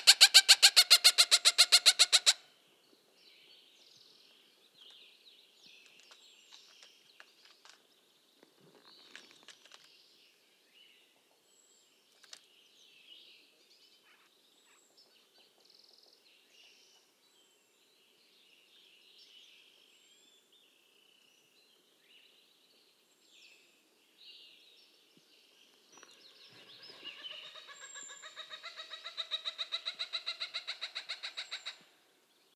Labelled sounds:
Cooper's Hawk (Accipiter cooperii)
- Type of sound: call